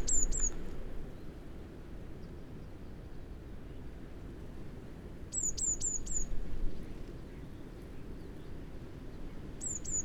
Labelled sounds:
Eurasian Blue Tit (Cyanistes caeruleus)
- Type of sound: call